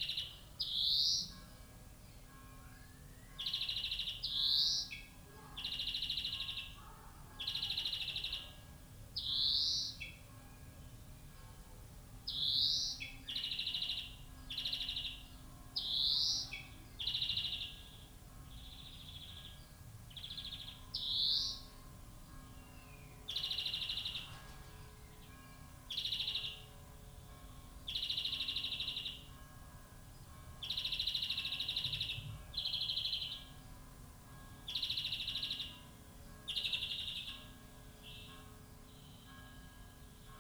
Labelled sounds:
European Greenfinch (Chloris chloris)
- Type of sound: song